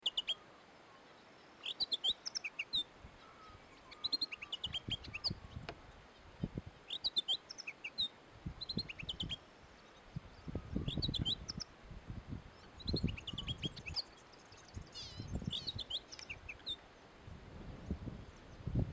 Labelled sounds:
Striated Fieldwren (Calamanthus fuliginosus)
- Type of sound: call
- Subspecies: albiloris
- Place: Werribee Treatment Plant, Victoria, Australia
- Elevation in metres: 0
- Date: 2012-03-26 08:00
- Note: A bird calling from a tree